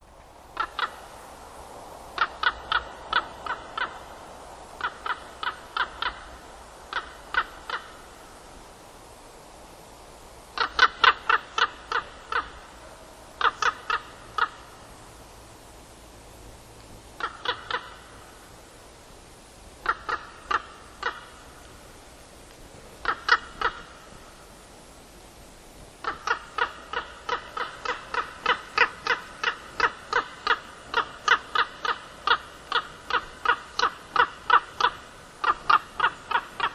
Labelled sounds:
Northern Raven (Corvus corax)
- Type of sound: flight call
- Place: Gmina Twardogóra (near Gola Wielka), Oleśnica County, Lower Silesian Voivodeship, Poland
- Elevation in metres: 240
- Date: 2014-04-13 23:10